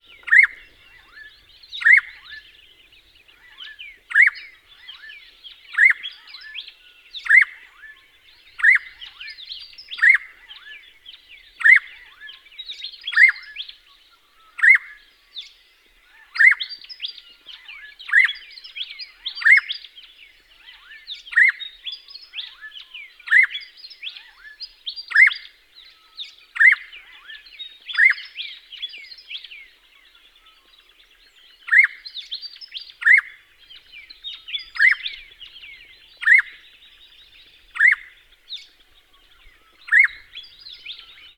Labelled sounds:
Little Friarbird (Philemon citreogularis)
- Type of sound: call, dawn call
- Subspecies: citreogularis
- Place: Bowra Station, near Cunnamulla, Queensland, Australia
- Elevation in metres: 200
- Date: 2016-09-03 05:30
- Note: Calling pre-dawn